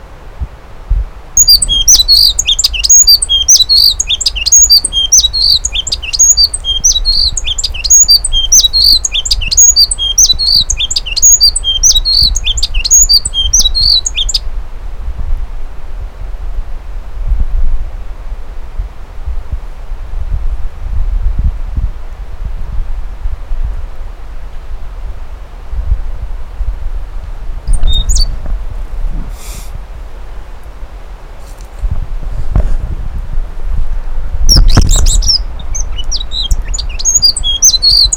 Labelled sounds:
Timberline Wren (Thryorchilus browni)
- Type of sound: song